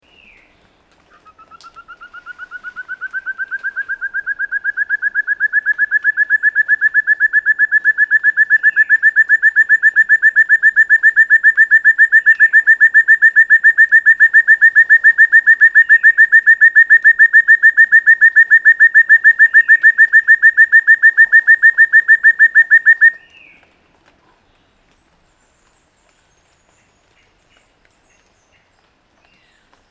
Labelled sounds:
Barred Antthrush (Chamaeza mollissima)
- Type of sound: song
- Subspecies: mollissima
- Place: Guacamayos Ridge, Napo, Ecuador
- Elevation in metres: 2200
- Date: 2013-02-11 08:00